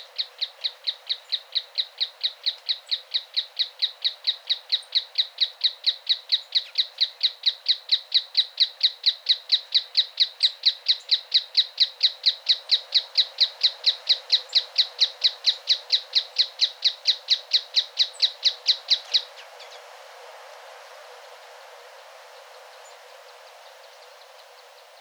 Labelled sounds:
Mouse-colored Tapaculo (Scytalopus speluncae)
- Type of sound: song